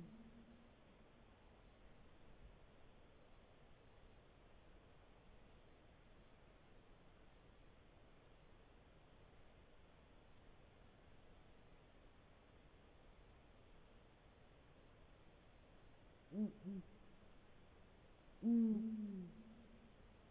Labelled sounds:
Blakiston's Fish Owl (Bubo blakistoni)
- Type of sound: duet